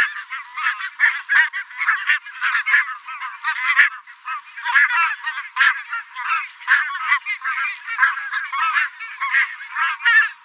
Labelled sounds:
Barnacle Goose (Branta leucopsis)
- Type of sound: call